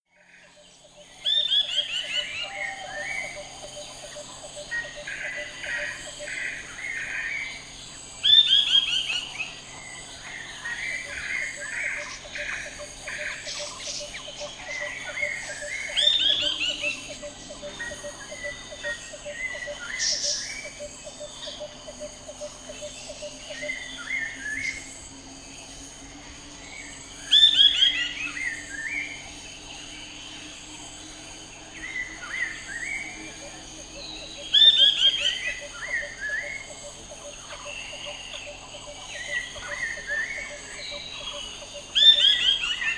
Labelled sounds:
Crimson-winged Woodpecker (Picus puniceus)
- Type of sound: call
- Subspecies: observandus
- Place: Taman Negara National Park, Malaysia
- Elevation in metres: 110
- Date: 1988-03-06 09:30